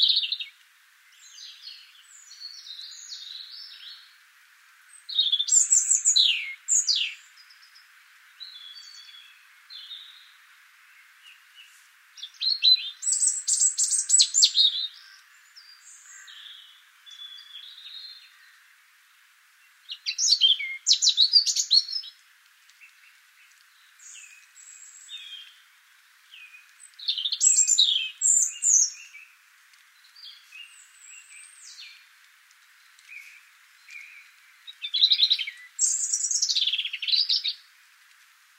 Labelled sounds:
European Robin (Erithacus rubecula)
- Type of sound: song